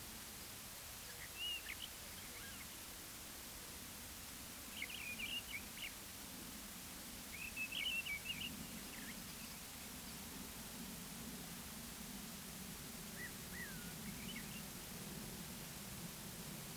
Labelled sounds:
Mistle Thrush (Turdus viscivorus)
- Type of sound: song